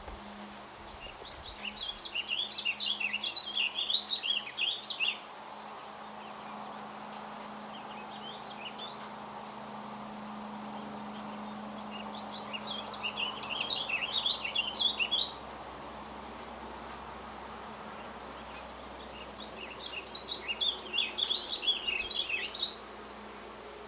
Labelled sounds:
Warbling Vireo (Vireo gilvus)
- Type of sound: song